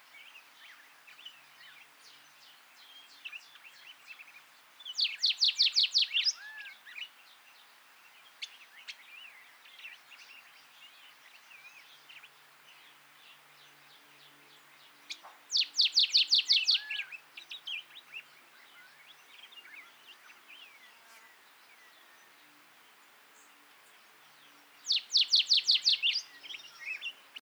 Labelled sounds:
Canyon Towhee (Melozone fusca)
- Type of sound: song